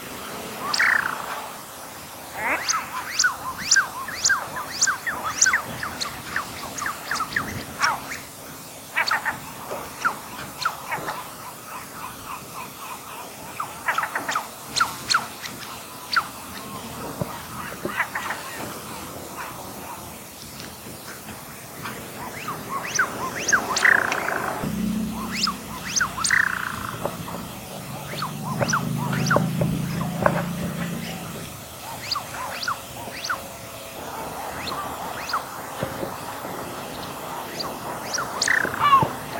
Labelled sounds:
Common Shelduck (Tadorna tadorna)
- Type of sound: call
- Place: Hyères, Var, Provence-Alpes-Côte d'Azur, France
- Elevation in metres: 0
- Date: 2017-03-15 07:00